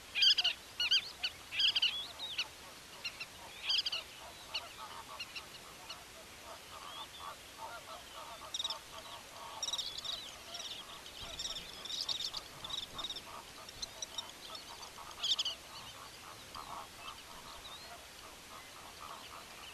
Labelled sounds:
Collared Pratincole (Glareola pratincola)